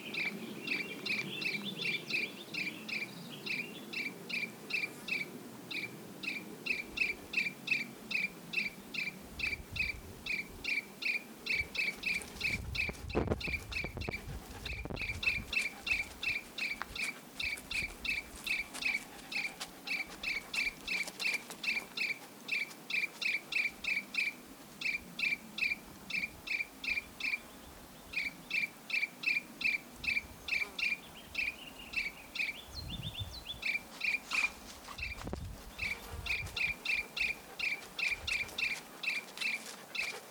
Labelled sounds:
Ruby-crowned Kinglet (Corthylio calendula)